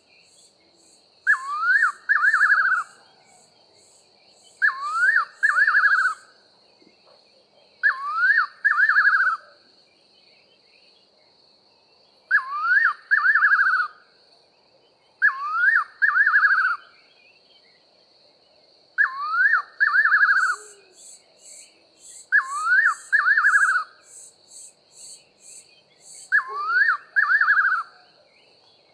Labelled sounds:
Fiery-necked Nightjar (Caprimulgus pectoralis)
- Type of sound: song